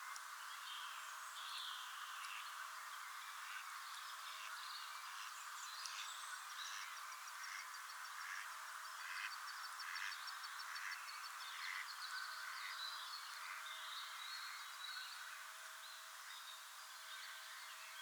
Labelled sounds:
Mallard (Anas platyrhynchos)
- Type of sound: flight call
- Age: adult
- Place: Niehorster Heide (near Gütersloh), Detmold, Nordrhein-Westfalen, Germany
- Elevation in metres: 80
- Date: 2021-03-31 20:13
- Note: Flight calls with wingbeats (Filters: Highpass 1kHz 36db)